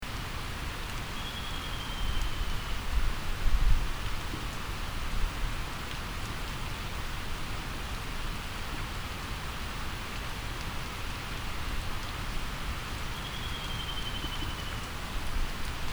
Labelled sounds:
Slaty-crowned Antpitta (Grallaricula nana)
- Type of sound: song
- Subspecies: occidentalis
- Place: Bosque Paja Blanca, Chotas, Cajamarca, Peru
- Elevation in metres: 3000
- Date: 2008-08-07 6:15
- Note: faint cut